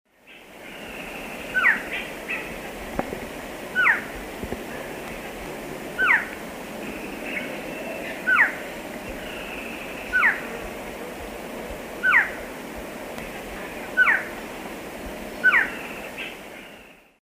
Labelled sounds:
Amazonian Antshrike (Thamnophilus amazonicus)
- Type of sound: call
- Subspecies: amazonicus
- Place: Sucumbíos: Imuyacocha (Lagartococha), Ecuador
- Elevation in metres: 190